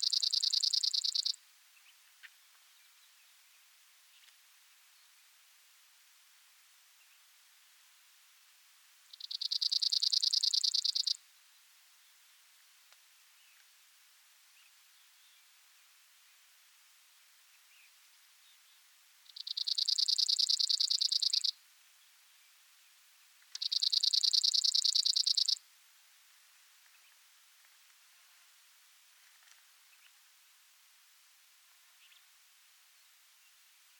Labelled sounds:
Brewer's Sparrow (Spizella breweri)
- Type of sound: song